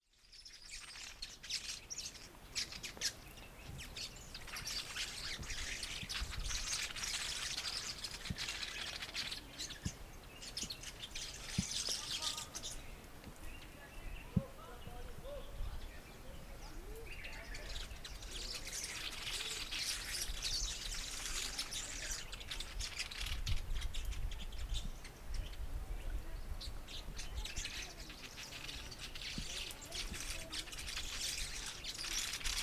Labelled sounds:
Rüppell's Weaver (Ploceus galbula)
- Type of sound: call
- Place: Ayn Hamran, Dhofar, Oman
- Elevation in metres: 90
- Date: 2018-11-30 12:30
- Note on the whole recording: Sizzling calls of small flock in dense tree by pool. Many nests in tree but none active at this time of year